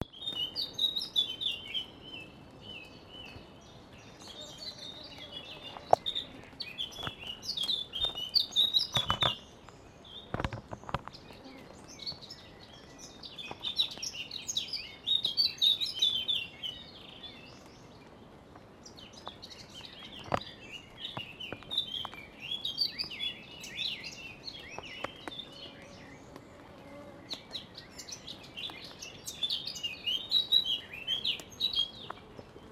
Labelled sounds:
Eurasian Blackcap (Sylvia atricapilla)
- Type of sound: song
- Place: Ustya, Mykolaivs'kyi district, L'vivs'ka oblast, Ukraine
- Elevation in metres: 260
- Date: 2021-06-06 12:30